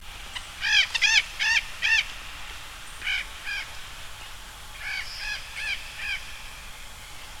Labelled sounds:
Blue-winged Macaw (Primolius maracana)
- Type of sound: flight call
- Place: Carmo road, Rio de Janeiro, Brazil
- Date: 2004-07-28 06:45
- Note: ID certainty 90%. (Archiv. tape 325 side A track 35 seq. A)